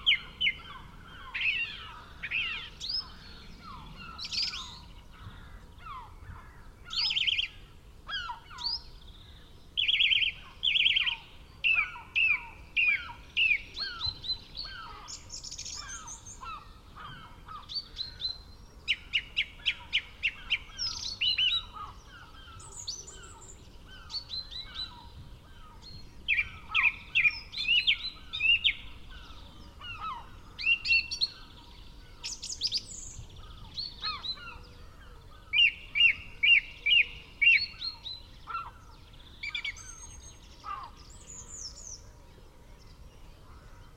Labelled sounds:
Song Thrush (Turdus philomelos)
- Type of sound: song